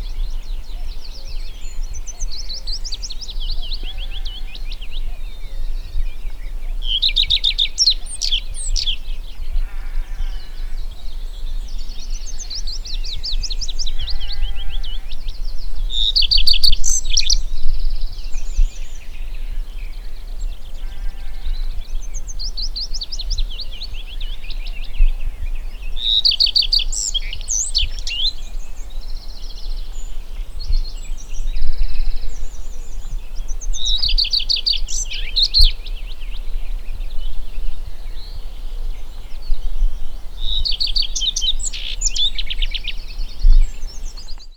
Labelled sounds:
Common Redstart (Phoenicurus phoenicurus)
- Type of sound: song